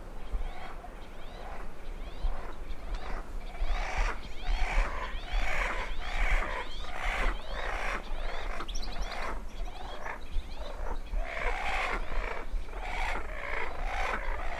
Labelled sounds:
Brown Teal (Anas chlorotis)